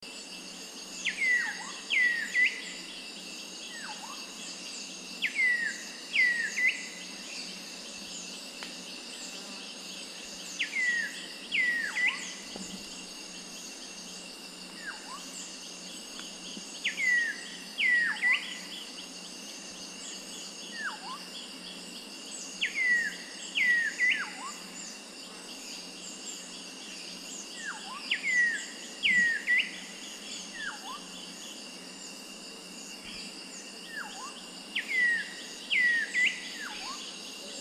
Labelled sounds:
African Emerald Cuckoo (Chrysococcyx cupreus)
- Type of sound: song
- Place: Aboabo, Ghana
- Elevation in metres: 100
- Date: 2010-04-10